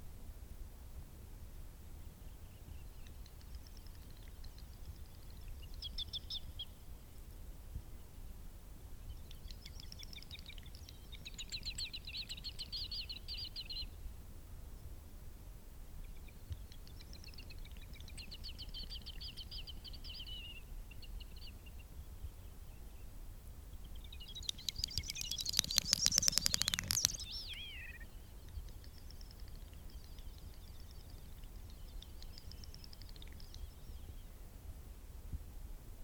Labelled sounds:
Great Snipe (Gallinago media)
- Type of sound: song